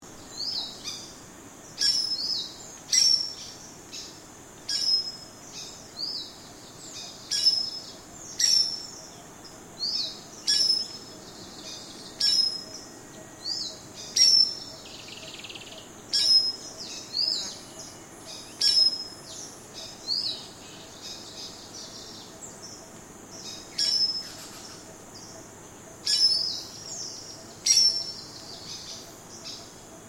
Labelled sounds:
Coleto (Sarcops calvus)
- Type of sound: song
- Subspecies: melanonotus
- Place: Negros; Mt. Canlaon, Philippines
- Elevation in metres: 850
- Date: 2010-04-29
- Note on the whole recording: Previously published on AVoCet as AV10734. Certainty: 100%. ID determined by: not specifically indicated; recordist normally sees birds recorded and indicates if any question. GPS: estimate from Google Earth. could be calls